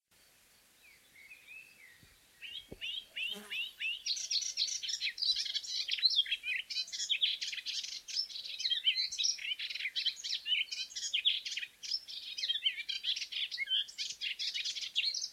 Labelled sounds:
Melodious Warbler (Hippolais polyglotta)
- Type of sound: song
- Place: Arrondissement de Châtellerault (near Saires), Vienne, Nouvelle-Aquitaine, France
- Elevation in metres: 90
- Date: 2009-05-25 11:30